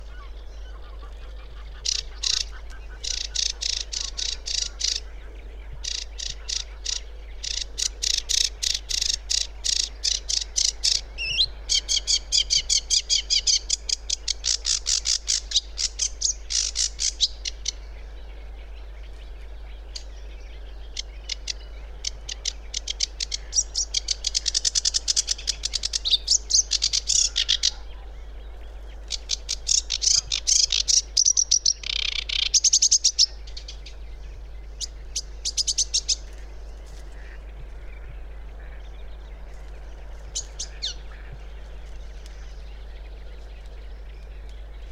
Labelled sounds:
Sedge Warbler (Acrocephalus schoenobaenus)
- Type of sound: song
- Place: Ireland (near Cahore Point), Wexford, County Wexford, Ireland
- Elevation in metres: 10
- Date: 2021-04-29 17:00